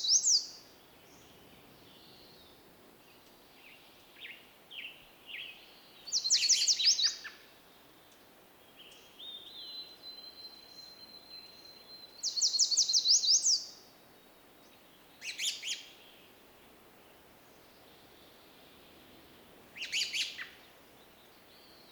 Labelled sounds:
American Yellow Warbler (Setophaga aestiva)
- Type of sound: song